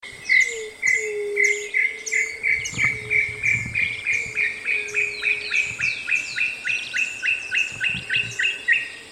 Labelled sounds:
Brown Tinamou (Crypturellus obsoletus)
- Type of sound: song
- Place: Passo Fundo, Rio Grande do Sul, Brazil
- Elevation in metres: 650
- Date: 2013-11-07 10:00